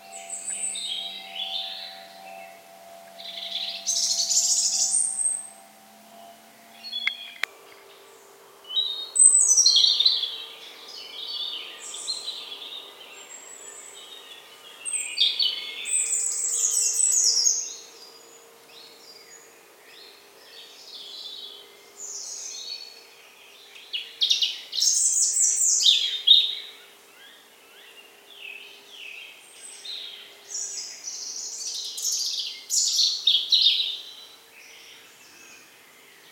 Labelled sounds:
Common Nightingale (Luscinia megarhynchos)
- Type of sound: song
- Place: Castricum, Castricum, Noord-Holland, Netherlands
- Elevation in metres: 10
- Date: 2013-06-16 20:43